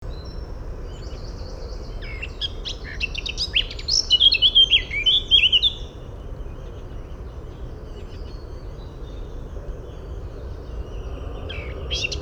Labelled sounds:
Eurasian Blackcap (Sylvia atricapilla)
- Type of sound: song
- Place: Paris, Paris, Île-de-France, France
- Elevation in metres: 50
- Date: 2013-06-14 08:00